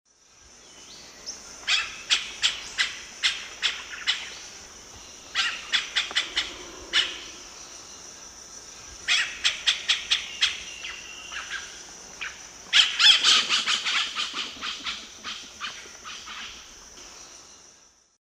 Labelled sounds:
Yellow-rumped Cacique (Cacicus cela)
- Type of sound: call, flight call, calls, flight calls
- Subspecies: cela
- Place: Napo: 'Gareno (Guaponi) Lodge', Ecuador
- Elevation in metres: 480